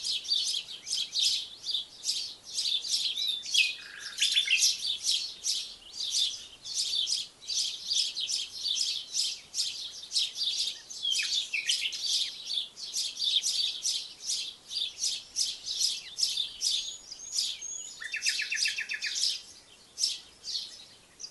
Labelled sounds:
House Sparrow (Passer domesticus)